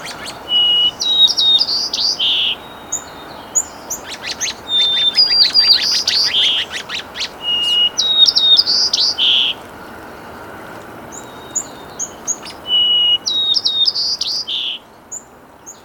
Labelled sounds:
White-crowned Sparrow (Zonotrichia leucophrys)
- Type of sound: song
- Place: Québec, Communauté-Urbaine-de-Québec, Québec, Canada
- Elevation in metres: 10
- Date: 2019-05-19 08:30
- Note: These birds are migrating in my city in may. I caught this recording accidentaly when I was filming some pine siskin taking a bath. From one of my house window, i place my microphone through the window opening. One white-crowned sparrow began to sing really close from my mic, from about 1 metre. I had to reduce the gain not to have the recording too loud. This male was responding to another male singning in the background. I have maid two separate recordings from the original. The first one is untouched. The second one was amplified